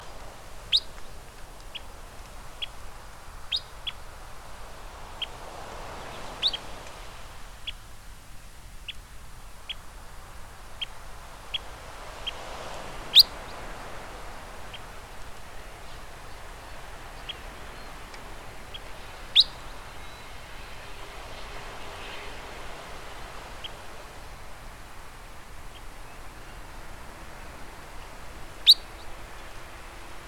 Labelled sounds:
Wilson's Plover (Charadrius wilsonia)
- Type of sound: call
- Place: Peninsula de Araya, Sucre, Venezuela
- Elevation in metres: 0
- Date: 2003-07-28 09:00
- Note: ID certainty 100%. (Archiv. tape 172 side B track 33 seq. A)